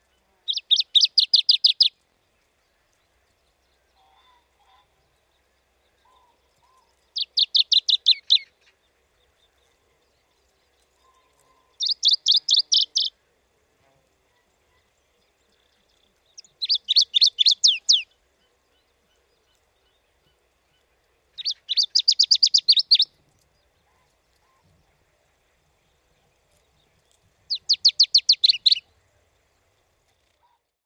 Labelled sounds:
Dusky Warbler (Phylloscopus fuscatus)
- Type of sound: song